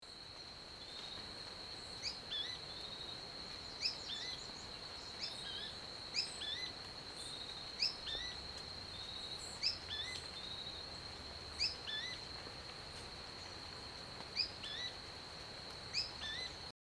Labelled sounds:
Stripe-breasted Spinetail (Synallaxis cinnamomea)
- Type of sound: song
- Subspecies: striatipectus
- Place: Cerro Peru, Caripe - Monagas, Venezuela
- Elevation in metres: 1300
- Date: 2014-08-13 07:00
- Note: bird singing at the entrance to Cerro Peru trail - forest edge